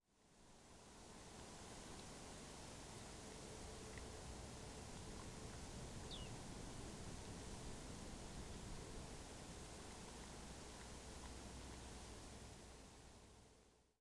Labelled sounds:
Lapland Longspur (Calcarius lapponicus)
- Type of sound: nocturnal flight call
- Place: Hällögern; Västerbotten, Sweden
- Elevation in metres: 0
- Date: 2023-09-17 03:30